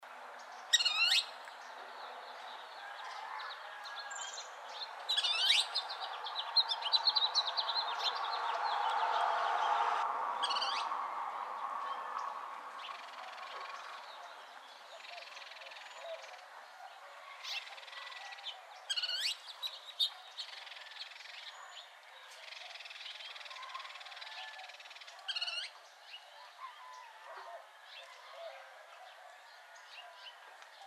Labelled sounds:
Thick-billed Kingbird (Tyrannus crassirostris)
- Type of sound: call
- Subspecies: pompalis
- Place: Santiago, Baja California Sur, Mexico
- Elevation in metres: 110
- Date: 2019-02-23 07:09
- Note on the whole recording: some intervals shortened to remove vehicles; colonist of this area in the last few decades